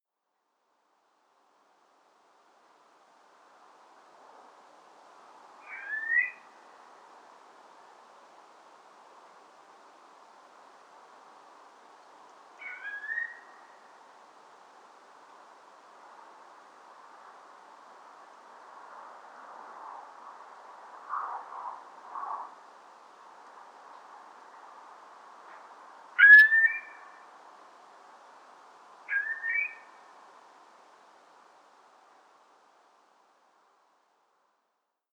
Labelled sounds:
Eurasian Curlew (Numenius arquata)
- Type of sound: flight call
- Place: Arnhem, Arnhem, Gelderland, Netherlands
- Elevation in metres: 10
- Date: 2018-03-22 01:18